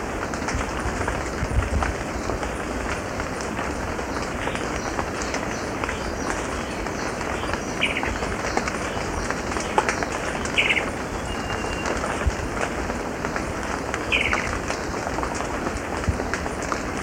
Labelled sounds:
Bicolored Antvireo (Dysithamnus occidentalis)
- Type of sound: call